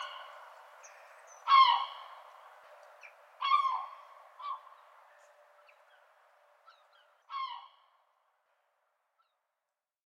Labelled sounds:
European Herring Gull (Larus argentatus)